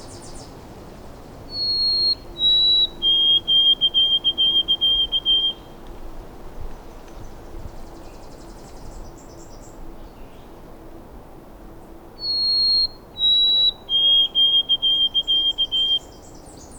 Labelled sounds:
White-throated Sparrow (Zonotrichia albicollis)
- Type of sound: song